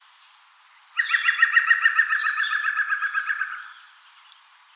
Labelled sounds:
European Green Woodpecker (Picus viridis)
- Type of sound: song
- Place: Bentveld, Zandvoort, Noord-Holland, Netherlands
- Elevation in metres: 0
- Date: 2017-03-28 10:00